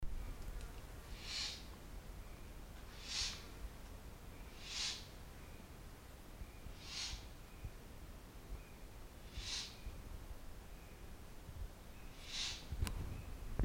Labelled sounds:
Archbold's Bowerbird (Archboldia papuensis)
- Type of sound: call
- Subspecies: sanfordi
- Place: Near Yabogema, Ibele trail, Papua, Indonesia
- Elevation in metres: 2900
- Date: 2018-10-06 10:00